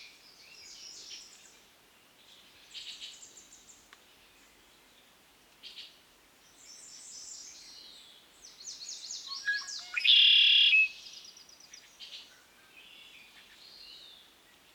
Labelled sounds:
Red-winged Blackbird (Agelaius phoeniceus)
- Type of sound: song